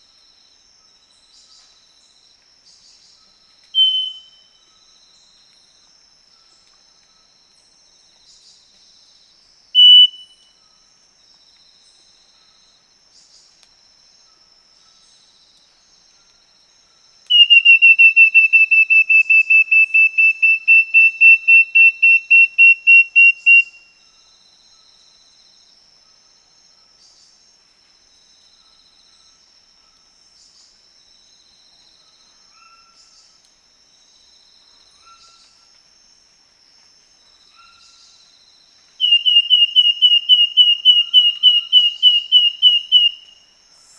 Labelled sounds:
Wing-banded Wren (Microcerculus bambla)
- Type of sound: song